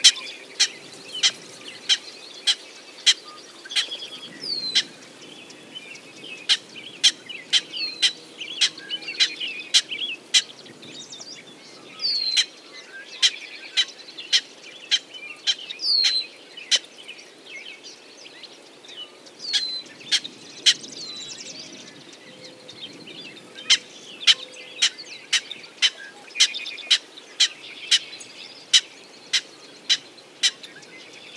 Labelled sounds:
Clapper Rail (Rallus crepitans)
- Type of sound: call